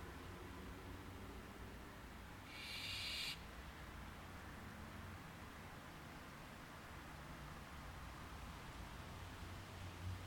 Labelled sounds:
Western Barn Owl (Tyto alba)